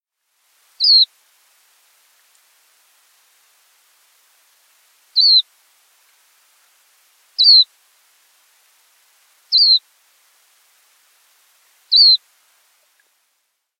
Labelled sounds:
Red-capped Lark (Calandrella cinerea)
- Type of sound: call
- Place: Bathurst, Kap River District, Eastern Cape, South Africa
- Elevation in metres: 190
- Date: 2021-08-07 13:03
- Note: Calling from a recently ploughed pineappe land